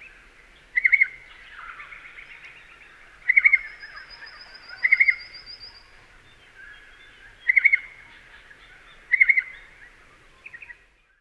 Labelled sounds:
Striated Pardalote (Pardalotus striatus)
- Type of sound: song